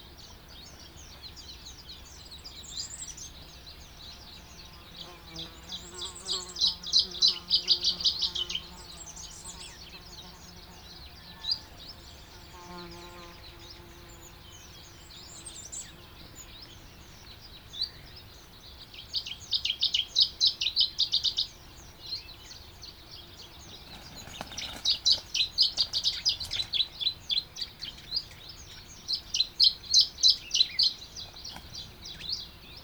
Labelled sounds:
Canary Islands Chiffchaff (Phylloscopus canariensis)
- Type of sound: song